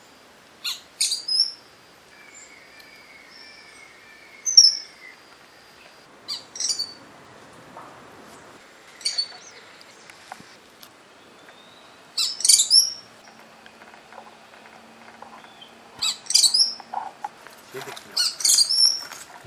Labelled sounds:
Crested Becard (Pachyramphus validus)
- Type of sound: song
- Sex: male
- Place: Setor Samambaia, mata seca, perto da UFG-Agronomia, Goiânia-Goiás, Brazil
- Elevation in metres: 750
- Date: 2019-06-20 11:49